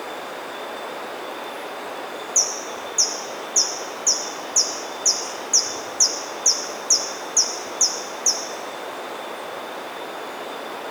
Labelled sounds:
Black-headed Tody-Flycatcher (Todirostrum nigriceps)
- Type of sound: call, song
- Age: adult
- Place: Alajuela, Provincia de Alajuela, Costa Rica
- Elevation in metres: 950
- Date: 2024-02-10 07:00